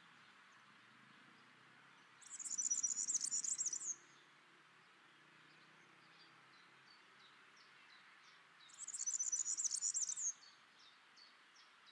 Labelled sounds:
European Serin (Serinus serinus)
- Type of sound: song